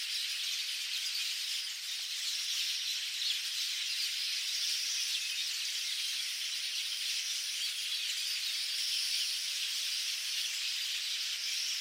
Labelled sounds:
Village Weaver (Ploceus cucullatus)
- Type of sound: call
- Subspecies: cucullatus
- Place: Bamako rive droite, Mali
- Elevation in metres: 320
- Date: 2015-04-11 06:30
- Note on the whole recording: Incredibly loud chattering from a large group (probably several hundreds) in a nocturnal roost in a mango tree, early morning